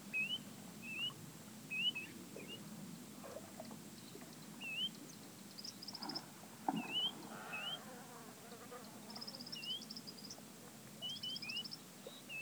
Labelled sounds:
Grey-tailed Tattler (Tringa brevipes)